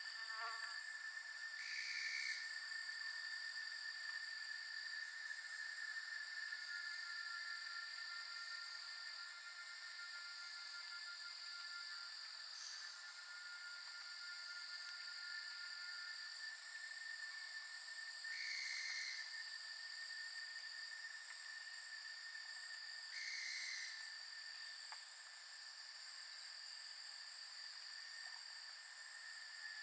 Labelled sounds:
Double-banded Pygmy Tyrant (Lophotriccus vitiosus)
- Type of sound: song